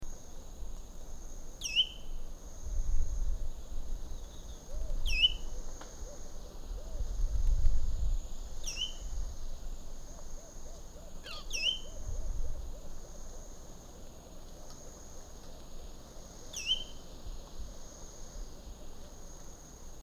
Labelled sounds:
Micronesian Starling (Aplonis opaca)
- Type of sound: call
- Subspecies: orii
- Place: Ngarmeduu Bay Conservation Area, Koror, Palau
- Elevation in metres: 10
- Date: 1993-07-14 06:50